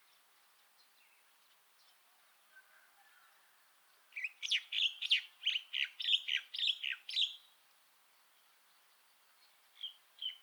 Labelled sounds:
Great Myna (Acridotheres grandis)
- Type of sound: song
- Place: That Luang (south), Vientiane Prefecture, Laos
- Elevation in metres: 170
- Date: 2020-12-02 07:45
- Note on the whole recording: Singing from top of an electricity pole